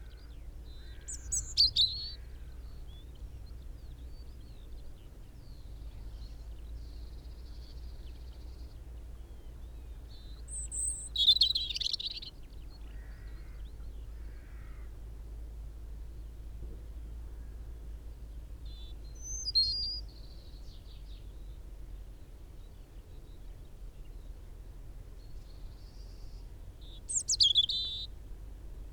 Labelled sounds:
European Robin (Erithacus rubecula)
- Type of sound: song